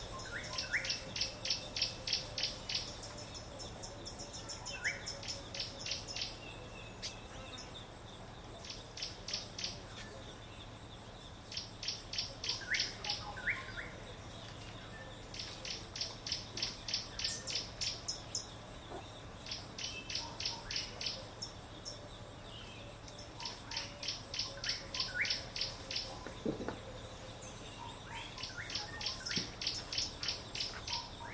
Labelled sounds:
Grey-backed Camaroptera (Camaroptera brevicaudata)
- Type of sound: song
- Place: Buffalo Springs and Samburu Reserves, Isiolo, Kenya
- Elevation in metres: 850
- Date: 2015-04-05 08:30